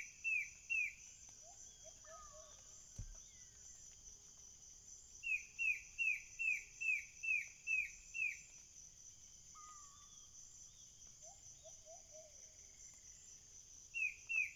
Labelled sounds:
Black-headed Antbird (Percnostola rufifrons)
- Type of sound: song